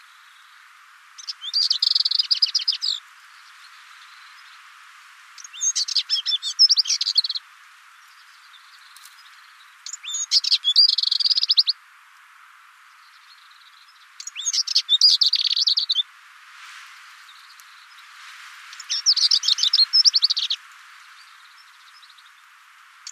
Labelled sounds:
Marmora's Warbler (Curruca sarda)
- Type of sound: song
- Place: Vivario, Haute-Corse, Corse, France
- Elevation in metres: 750
- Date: 2015-05-07 17:00